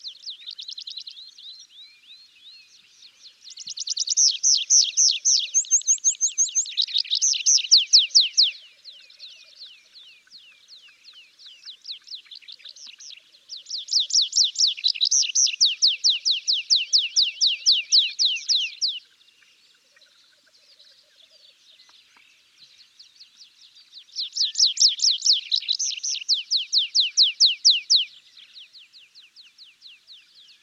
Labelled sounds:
Tree Pipit (Anthus trivialis)
- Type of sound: song